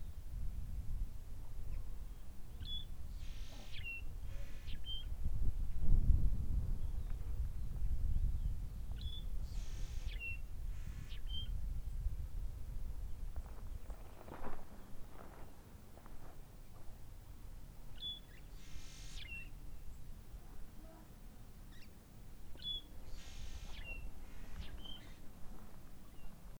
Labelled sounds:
Black-hooded Sierra Finch (Phrygilus atriceps)
- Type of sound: song